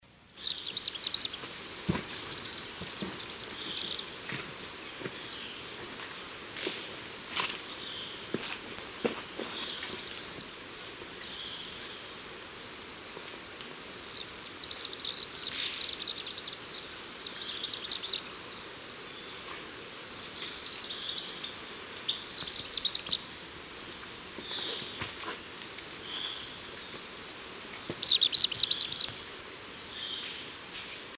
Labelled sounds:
Grey-rumped Swift (Chaetura cinereiventris)
- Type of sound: flight call
- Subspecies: occidentalis
- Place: Pichincha: 4 km NE Pachijal, Ecuador
- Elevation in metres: 785
- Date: 1993-08-28 16:00